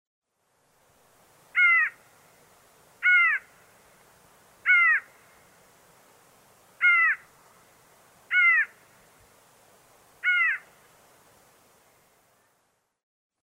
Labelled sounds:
Variable Antshrike (Thamnophilus caerulescens)
- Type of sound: call
- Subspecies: gilvigaster
- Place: Estancia El Potrero, Gualeguaychu, Entre Rios, Argentina
- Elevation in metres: 55